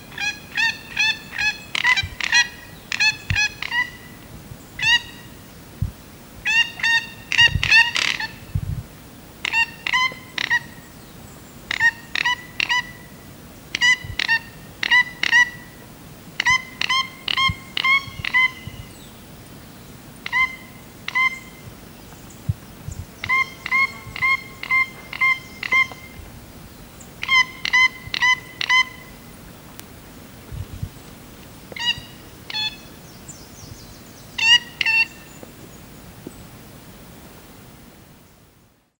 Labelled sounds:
Plate-billed Mountain Toucan (Andigena laminirostris)
- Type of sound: call